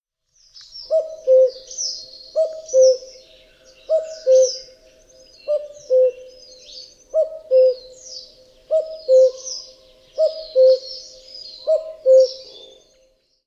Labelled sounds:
Common Cuckoo (Cuculus canorus)
- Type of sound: song
- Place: Stensjön, Bjuråker, Hälsingland, Sweden
- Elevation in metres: 340
- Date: 2021-05-13 07:55
- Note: Recorded: General observations: Old-growth northern coniferous forest. Grove of coniferous trees grow next to a mire and close to a lake. The cuckoo sings at a distance (approximately 15 metres away). Clear skies. Temperature: 15°C/59 °F. No wind. Other distinguishable species: Classification and rendering: Svensson, Mullarney and Zetterström, 2009, Collins Bird Guide, Second Edition, HarperCollinsPublishers Recording equipment: Dodotronic Hi-sound Stereo AOL Parabolic Microphone, Sony PCM-A10 Recorder